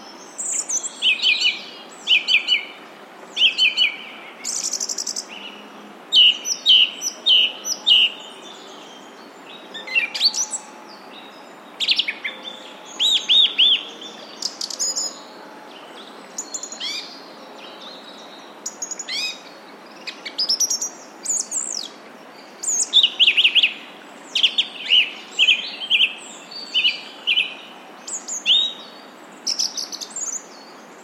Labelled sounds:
Song Thrush (Turdus philomelos)
- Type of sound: song